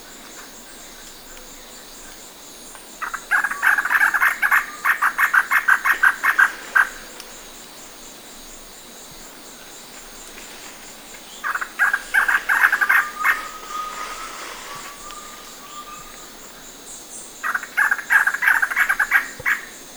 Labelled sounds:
Bananal Antbird (Cercomacra ferdinandi)
- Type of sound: song